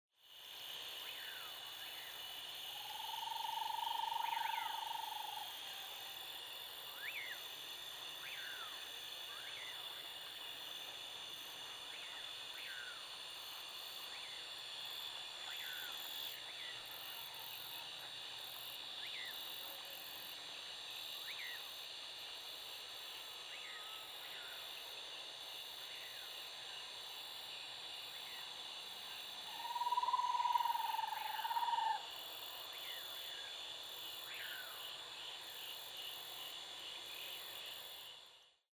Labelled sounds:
Eastern Screech Owl (Megascops asio)
- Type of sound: song
- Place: Bentsen-Rio Grande SP, Texas, United States
- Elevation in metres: 40
- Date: 2015-05-12 20:52